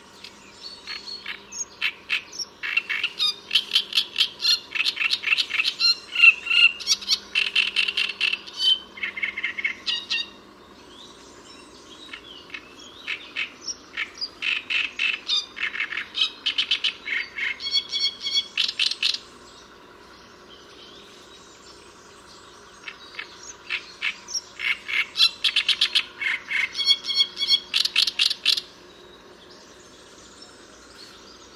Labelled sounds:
Great Reed Warbler (Acrocephalus arundinaceus)
- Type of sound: song